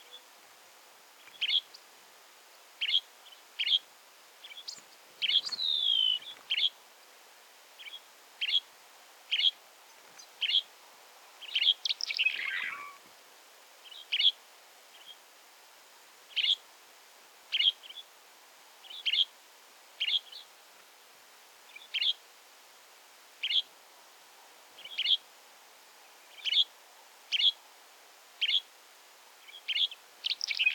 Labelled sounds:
Red-breasted Swallow (Cecropis semirufa)
- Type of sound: song